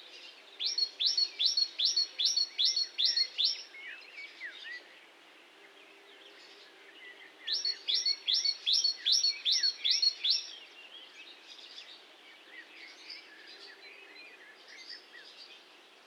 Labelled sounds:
Great Tit (Parus major)
- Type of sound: song